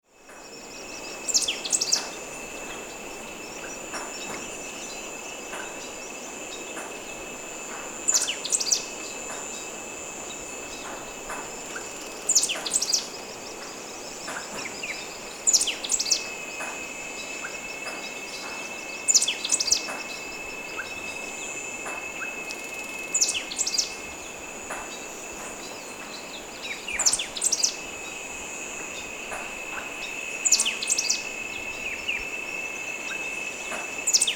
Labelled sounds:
White-lored Euphonia (Euphonia chrysopasta)
- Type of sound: song
- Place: Papaïchton, Abattis Kottica, French Guiana
- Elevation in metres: 50
- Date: 2011-09-13